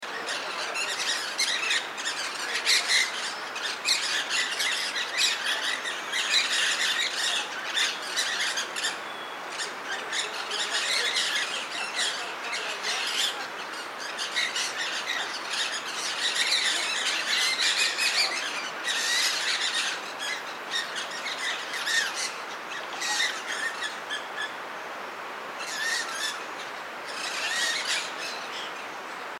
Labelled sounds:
White-breasted Parakeet (Pyrrhura albipectus)
- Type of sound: call
- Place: Rio Bombuscaro area, Podocarpus NP, Zamora Chinchipe, Ecuador
- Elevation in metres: 1400
- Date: 2018-04-03